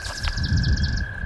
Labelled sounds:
Swamp Sparrow (Melospiza georgiana)
- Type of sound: song
- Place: Pelee (near Leamington), Essex County, Ontario, Canada
- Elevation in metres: 180
- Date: 2019-05-17 05:22